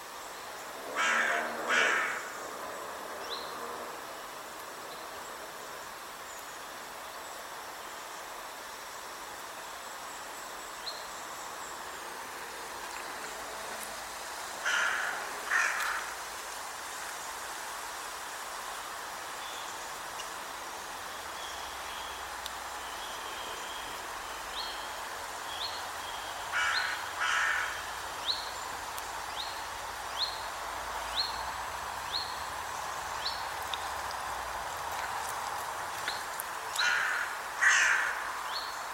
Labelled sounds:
Carrion Crow (Corvus corone)
- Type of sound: call
- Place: Pinhal da Gelfa (near Vila Praia de Âncora), Caminha, Viana do Castelo, Portugal
- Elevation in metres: 10
- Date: 2022-12-03 10:09